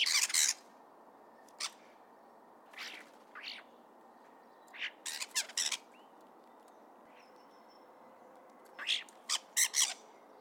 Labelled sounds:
Common Starling (Sturnus vulgaris)
- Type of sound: call